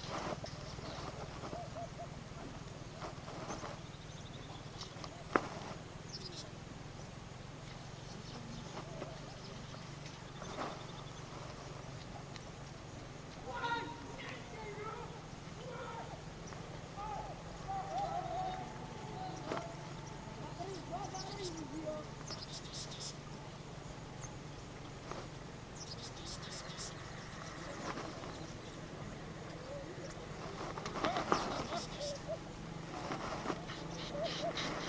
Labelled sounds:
Yellow Penduline Tit (Anthoscopus parvulus)
- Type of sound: call